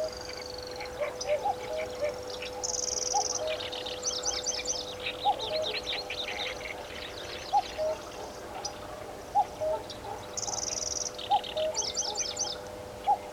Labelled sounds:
Pallas's Grasshopper Warbler (Helopsaltes certhiola)
- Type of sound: song